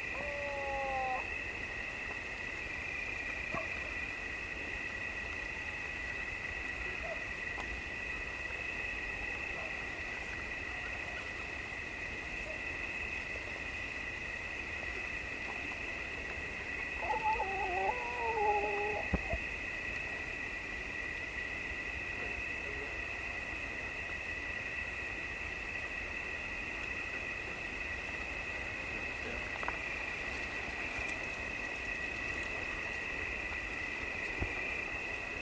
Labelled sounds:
Fea's Petrel (Pterodroma feae)